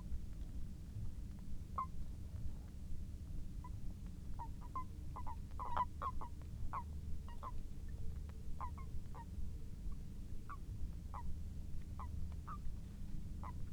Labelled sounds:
Common Toad (Bufo bufo)
- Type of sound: advertisement call